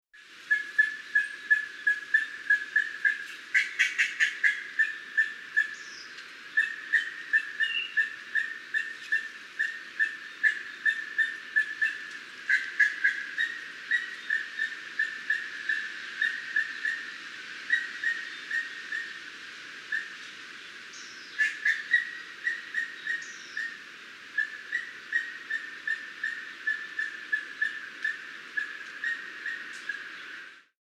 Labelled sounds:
Black Guan (Chamaepetes unicolor)
- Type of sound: call
- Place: Providencia road, Cerro de la Muerte, San José, Costa Rica
- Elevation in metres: 2600
- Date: 2010-03-18 17:00
- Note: (Background: Ochraceous Wren)